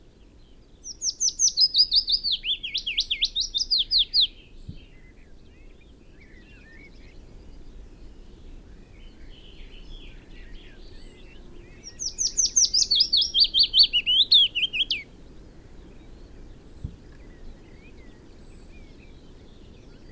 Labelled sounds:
Willow Warbler (Phylloscopus trochilus)
- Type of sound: song
- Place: Ryedale District (near Helperthorpe), North Yorkshire, England, United Kingdom
- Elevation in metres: 80
- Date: 2011-05-17 07:35